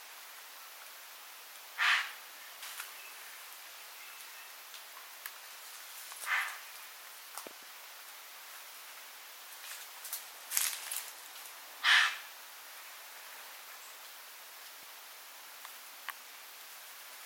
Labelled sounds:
Crested Satinbird (Cnemophilus macgregorii)
- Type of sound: call